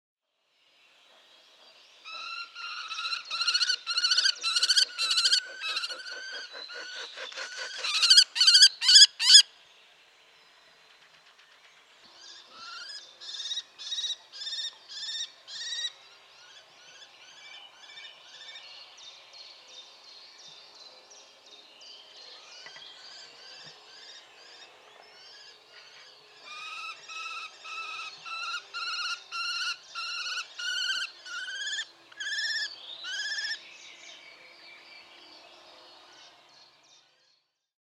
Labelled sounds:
Common Kestrel (Falco tinnunculus)
- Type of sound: call
- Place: Le Dévoluy, Hautes-Alpes, Provence-Alpes-Côte d'Azur, France
- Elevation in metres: 1000
- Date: 2011-05-17